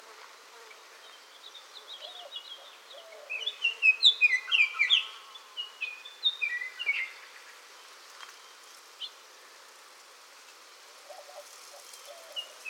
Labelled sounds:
Scott's Oriole (Icterus parisorum)
- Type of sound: song
- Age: adult
- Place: Benson, Cochise County, Arizona, United States
- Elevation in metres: 1500
- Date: 2020-05-16 07:56